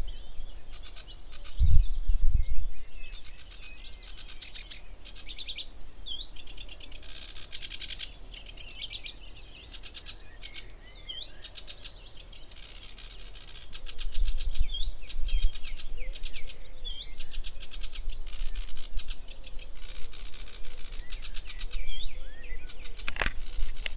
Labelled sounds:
Sedge Warbler (Acrocephalus schoenobaenus)
- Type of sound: song